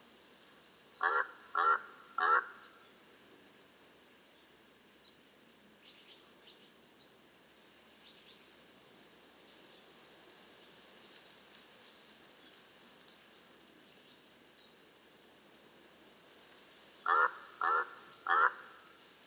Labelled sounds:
Northern Raven (Corvus corax)
- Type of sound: call